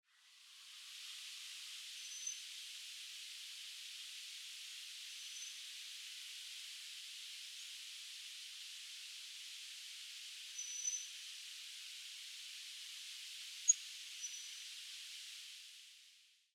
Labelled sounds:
White-crowned Forktail (Enicurus leschenaulti)
- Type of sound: call
- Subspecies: sinensis
- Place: Lugu Lake, Ninglang, Yunnan, China
- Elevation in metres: 2900
- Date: 2021-07-14 09:00